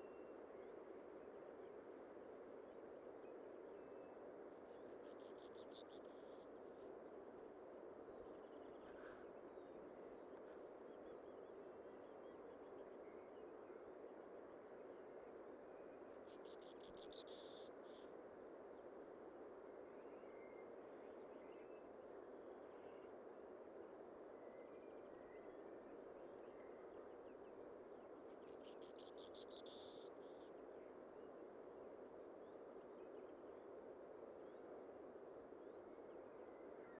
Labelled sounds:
Yellowhammer (Emberiza citrinella)
- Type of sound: song